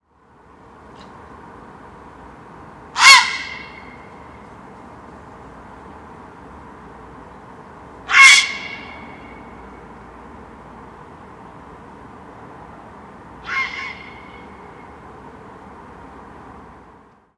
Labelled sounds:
Grey Heron (Ardea cinerea)
- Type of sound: flight call, nocturnal flight call
- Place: Montpellier, Hérault, Languedoc-Roussillon, France
- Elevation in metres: 50
- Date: 2021-04-01 04:00